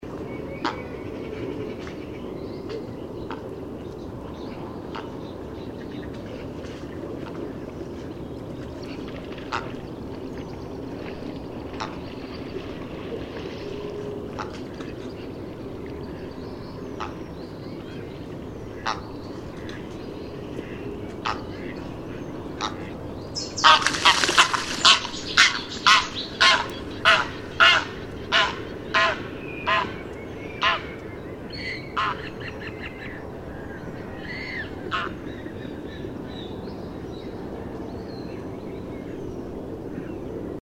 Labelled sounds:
Greylag Goose (Anser anser)
- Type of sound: call, flight call
- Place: Estany d'Ivars-Vilasana, El Pla d'Urgell, Catalunya, Spain
- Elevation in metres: 240
- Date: 2018-11-10 10:30
- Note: Uttering these calls, 0:09; 0:18; 0:21..., while swimming. There are some coots. At 0:23 it takes off alarmed by my presence. In background: 0:01, 0:30 Picus sharpei; 0:23; Cettia cetti; 0:34 Rallus aquaticus